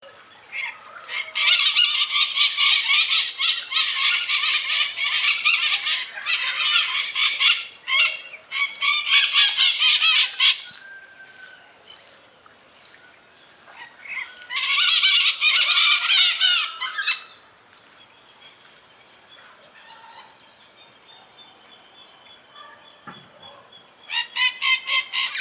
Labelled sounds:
White-eyed Parakeet (Psittacara leucophthalmus)
- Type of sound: flight call, song
- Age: adult
- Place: Santa Rita do Novo Destino, Goiás, Chácara Jayrson, Brazil
- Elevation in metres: 500
- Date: 2020-07-11 7:28